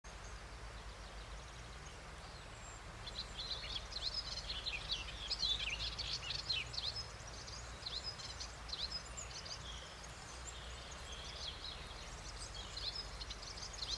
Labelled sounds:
Melodious Warbler (Hippolais polyglotta)
- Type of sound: song
- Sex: male
- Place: arroyo bejarano, córdoba, andalucía, Spain
- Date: 2017-05-17
- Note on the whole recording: La grabación se ha realizado en una zona de bosque galería que debería ser humbrío pero que hoy día se encuentra muy deteriorado porque en su mayoría estaba constituído por olmos que la grafiosis ha arrasado. Más allá se extiende una zona forestal de pinar, alcornocal y encinar mezclados en zona escarpada pero a baja altitud